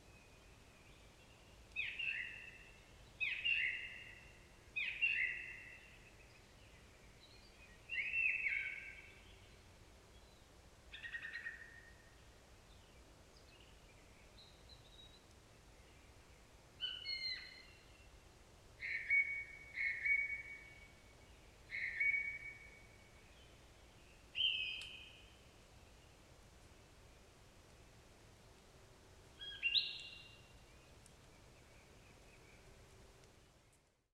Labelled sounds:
Song Thrush (Turdus philomelos)
- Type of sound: song